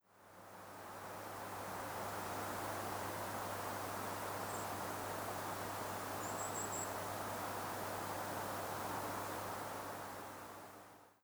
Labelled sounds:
Goldcrest (Regulus regulus)
- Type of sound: nocturnal flight call
- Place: Tartu, Tartu City, Tartu maakond, Estonia
- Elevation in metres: 70
- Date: 2019-10-17 00:30